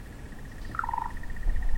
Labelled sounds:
Slate-colored Boubou (Laniarius funebris)
- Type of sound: call
- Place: Manyoni, Singida, Tanzania
- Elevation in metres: 1400
- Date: 2014-08-29 12:45